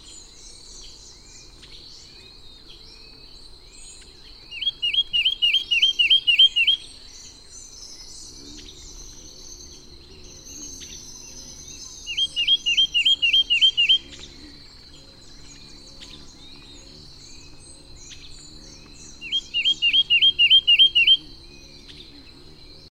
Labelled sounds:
Lemon-chested Greenlet (Hylophilus thoracicus)
- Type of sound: song